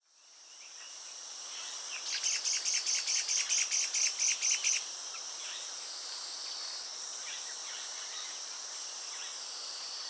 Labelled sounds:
Rufous Sibia (Heterophasia capistrata)
- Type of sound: call
- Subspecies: nigriceps
- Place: Kalsee Eco-Lodge, Annapurna, Pokhara, Nepal
- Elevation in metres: 1900
- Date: 2023-10-29 09:20